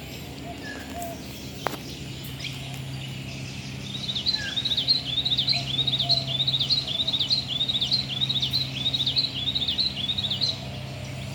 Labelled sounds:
Green-backed Gerygone (Gerygone chloronota)
- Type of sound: song